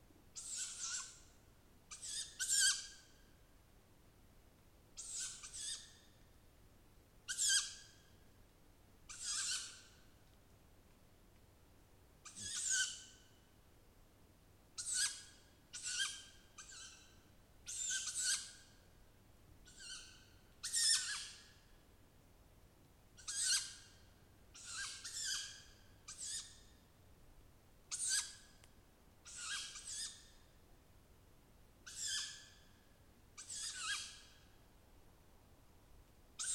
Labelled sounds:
Tawny Owl (Strix aluco)
- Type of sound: begging call